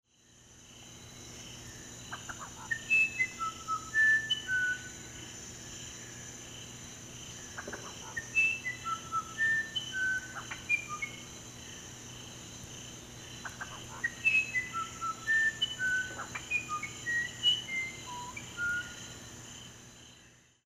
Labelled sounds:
Musician Wren (Cyphorhinus arada)
- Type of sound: song
- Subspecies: arada
- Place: Fazenda Esteio, North of Manaus, Brazil
- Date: 2007-05-16 06:45
- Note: answer to playback